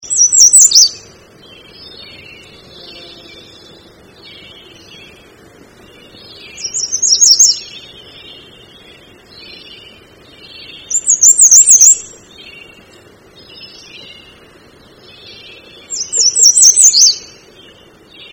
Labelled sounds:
American Redstart (Setophaga ruticilla)
- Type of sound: song
- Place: Roanoke, VA, United States
- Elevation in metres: 650
- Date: 2006-06-16 07:30